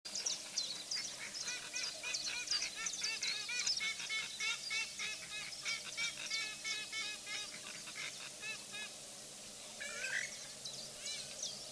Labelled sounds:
Western Swamphen (Porphyrio porphyrio)
- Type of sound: call
- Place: brazo del este, sevilla, andalucía, Spain
- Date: 2016-01-22